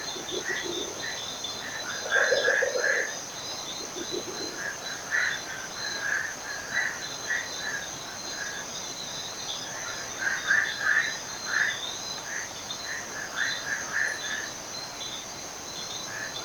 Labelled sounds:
Band-bellied Owl (Pulsatrix melanota)